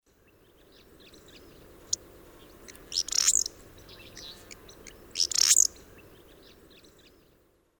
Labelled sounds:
Short-tailed Field Tyrant (Muscigralla brevicauda)
- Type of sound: song
- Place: Guayas: "Ecuasal", near Salinas, Santa Elena Peninsula, Ecuador
- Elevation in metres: 10